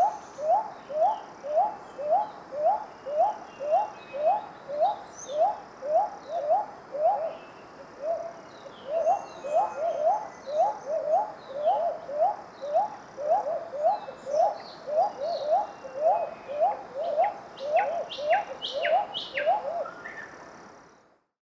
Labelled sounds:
Amboyna Cuckoo-Dove (Macropygia amboinensis)
- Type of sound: song